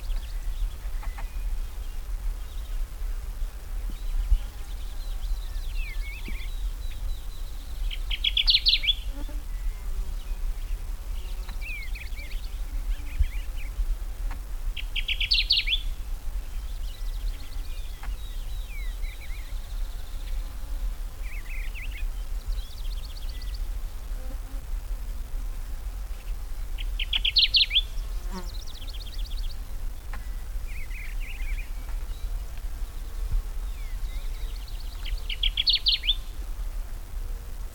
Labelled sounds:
Kirtland's Warbler (Setophaga kirtlandii)
- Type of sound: song